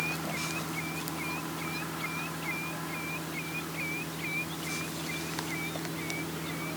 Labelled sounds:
Common Redshank (Tringa totanus)
- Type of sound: flight call
- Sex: female, male
- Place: Cabanas de Tavira (near Cabanas), Tavira, Faro, Portugal
- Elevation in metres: 0
- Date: 2019-05-25 09:59